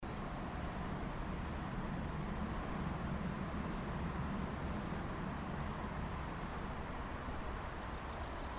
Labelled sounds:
European Robin (Erithacus rubecula)
- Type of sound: call
- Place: Parque da paz (near Almada), Almada, Setúbal, Portugal
- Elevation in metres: 10
- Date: 2015-10-06 08:30